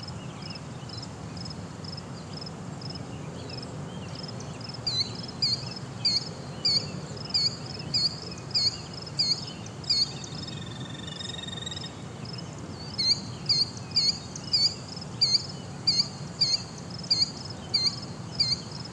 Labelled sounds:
Killdeer (Charadrius vociferus)